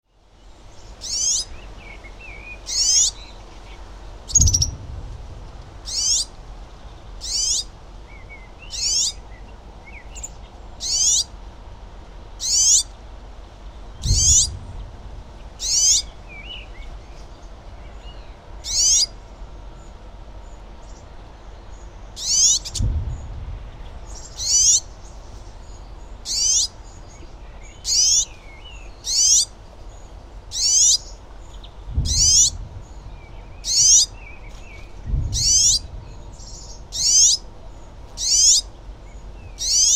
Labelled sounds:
European Serin (Serinus serinus)